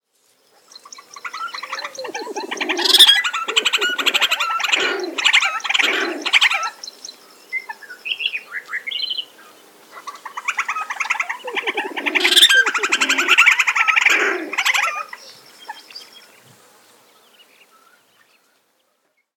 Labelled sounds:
Black Crake (Zapornia flavirostra)
- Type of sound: call
- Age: adult
- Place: City of Matlosana, Southern DC, North West, South Africa
- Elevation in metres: 1500
- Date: 2020-11-07 08:30
- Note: Calling from thick reeds